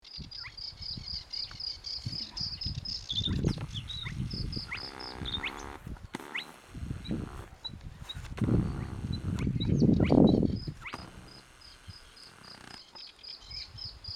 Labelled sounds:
Bluethroat (Luscinia svecica)
- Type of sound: song
- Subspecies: cyanecula
- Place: Toky, Pidvolochys'kyi district, Ternopil's'ka oblast, Ukraine
- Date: 2018-04-15 18:34